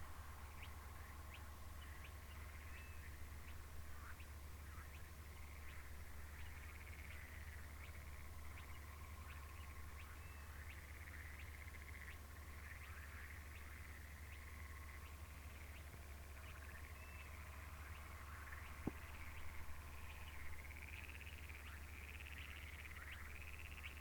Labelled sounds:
Spotted Crake (Porzana porzana)
- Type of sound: song